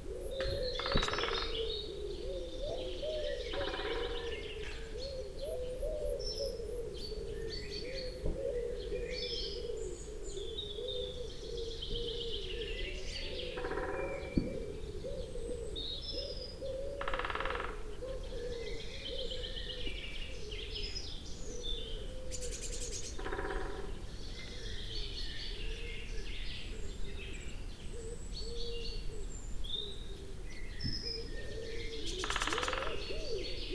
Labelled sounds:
Great Spotted Woodpecker (Dendrocopos major)
- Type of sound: drumming